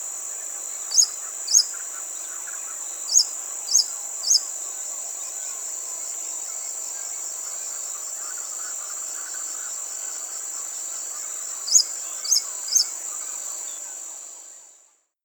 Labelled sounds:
Olive-spotted Hummingbird (Talaphorus chlorocercus)
- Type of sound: song
- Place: Sani Lodge, Sucumbíos, Ecuador
- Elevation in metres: 240
- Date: 2019-07-04 08:00